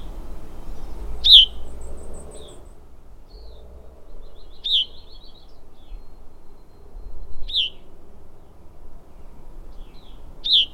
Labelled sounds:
Bicknell's Thrush (Catharus bicknelli)
- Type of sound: call